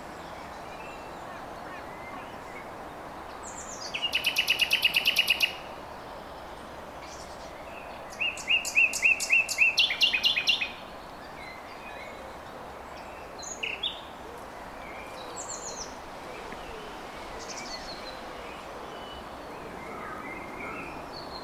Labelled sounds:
Common Nightingale (Luscinia megarhynchos)
- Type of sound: song